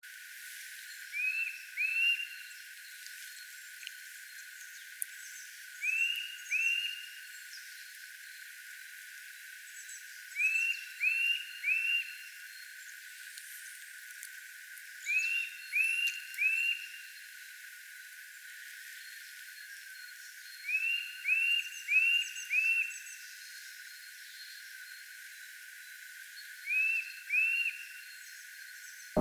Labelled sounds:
Eurasian Nuthatch (Sitta europaea)
- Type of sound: call
- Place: Cheboksary, gorod Cheboksary, Республика Чувашская - Чувашия, Russian Federation
- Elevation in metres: 190
- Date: 2014-03-22 11:00